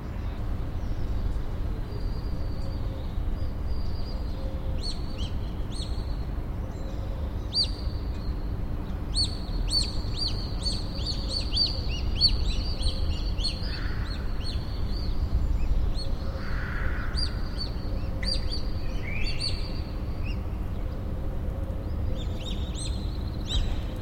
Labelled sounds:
Alpine Swift (Tachymarptis melba)
- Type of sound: flight call